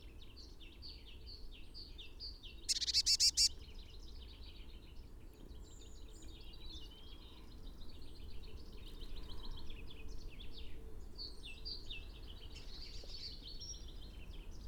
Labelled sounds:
Eurasian Blue Tit (Cyanistes caeruleus)
- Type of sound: call
- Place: Ryedale District (near West Lutton), North Yorkshire, England, United Kingdom
- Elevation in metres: 100
- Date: 2016-03-07 07:05